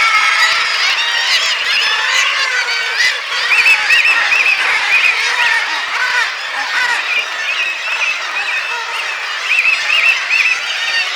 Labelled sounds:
Common Murre (Uria aalge)